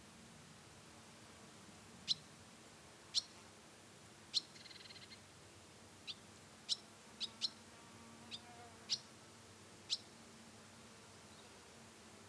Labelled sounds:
Barn Swallow (Hirundo rustica)